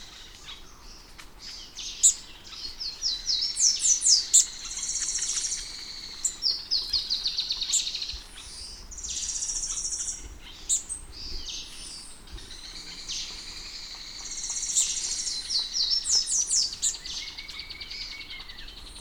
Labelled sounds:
Dusky-tailed Antbird (Drymophila malura)
- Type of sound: song